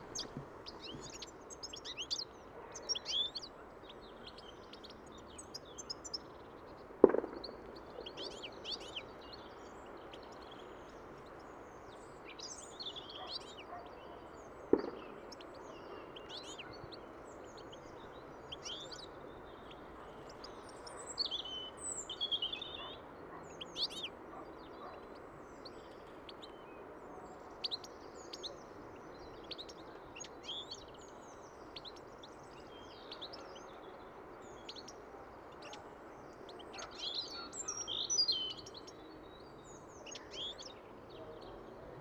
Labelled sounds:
European Goldfinch (Carduelis carduelis)
- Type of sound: call
- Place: Sudbury Water Meadows (near Sudbury), Suffolk, England, United Kingdom
- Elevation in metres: 20
- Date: 2023-03-04 16:00